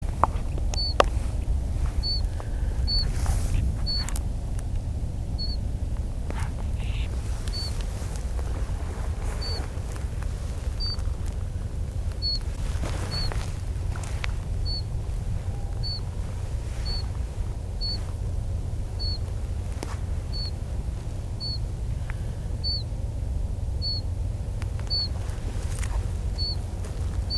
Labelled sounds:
Common Chiffchaff (Phylloscopus collybita)
- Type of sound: call
- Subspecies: tristis
- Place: Zhalagash District, Kyzylorda Province, Kazakhstan
- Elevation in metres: 100
- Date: 2014-05-01 04:30